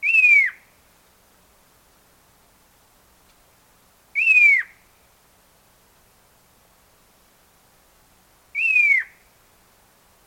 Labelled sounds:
Ocellated Tapaculo (Acropternis orthonyx)